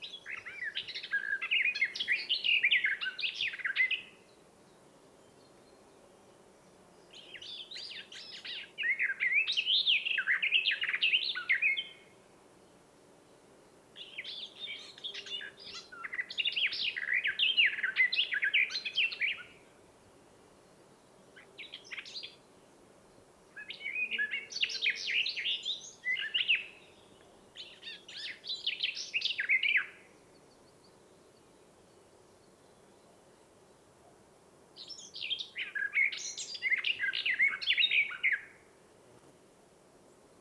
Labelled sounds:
Garden Warbler (Sylvia borin)
- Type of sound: song